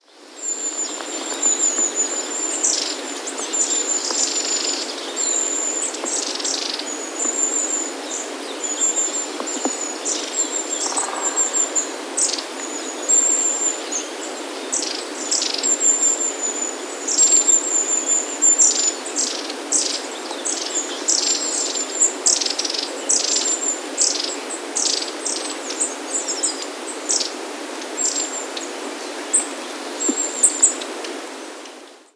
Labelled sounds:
Long-tailed Tit (Aegithalos caudatus)
- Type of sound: call
- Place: Gmina Kobiór, pszczyński, śląskie, Poland
- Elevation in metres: 260
- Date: 2019-02-17 11:30
- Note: Mixed forest. High pass filter 250 Hz. ZOOM H1